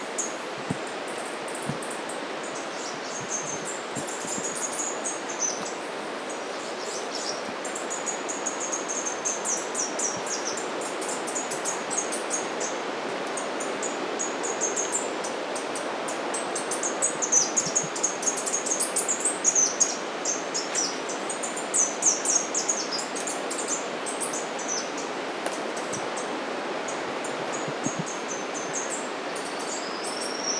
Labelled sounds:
Three-striped Warbler (Basileuterus tristriatus)